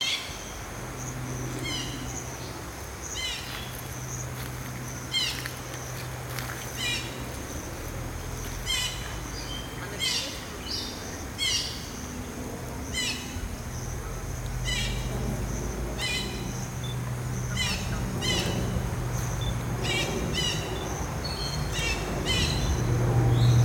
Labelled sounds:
Long-tailed Parakeet (Psittacula longicauda)
- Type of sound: call
- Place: South Andaman, Andaman and Nicobar Islands, India
- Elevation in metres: 10
- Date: 2019-08-14 10:30